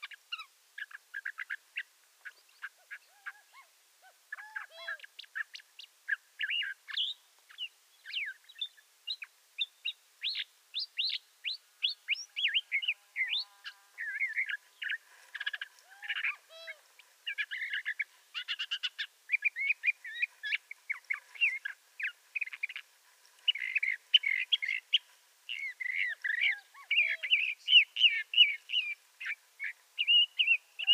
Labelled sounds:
Northern Mockingbird (Mimus polyglottos)
- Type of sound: song